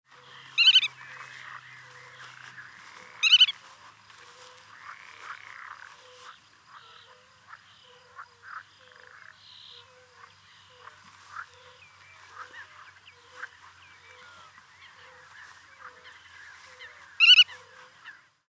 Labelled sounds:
Black-tailed Godwit (Limosa limosa)
- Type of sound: alarm call
- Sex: male
- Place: Gmina Dąbrówka (near Kuligów), Wołomin County, Masovian Voivodeship, Poland
- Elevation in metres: 80
- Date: 2010-04-26 0:01